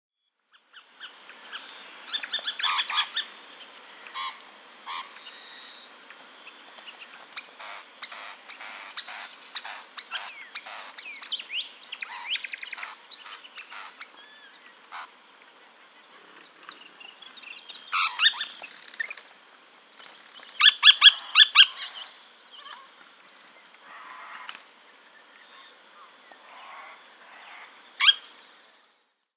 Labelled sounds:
White-plumed Honeyeater (Ptilotula penicillata)
- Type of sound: call
- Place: Mutawintji National Park, New South Wales, Australia
- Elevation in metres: 220
- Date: 2016-09-07 17:00
- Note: Various call types